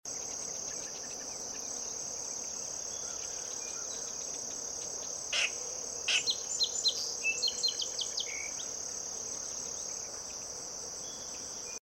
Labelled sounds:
Least Bittern (Ixobrychus exilis)
- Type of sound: call
- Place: Whitemarsh Township (near Fort Washington), Montgomery County, Pennsylvania, United States
- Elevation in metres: 100
- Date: 2019-07-31 06:24
- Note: rack rack